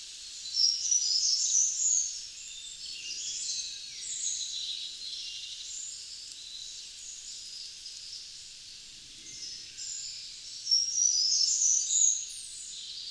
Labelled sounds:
Short-toed Treecreeper (Certhia brachydactyla)
- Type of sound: song
- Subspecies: megarhynchos
- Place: Bonrepos, Hautes-Pyrénées, Occitanie, France
- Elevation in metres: 500
- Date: 2019-05-20 08:00
- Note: wildtronics mono amplified tascam dr05 oak forest between crops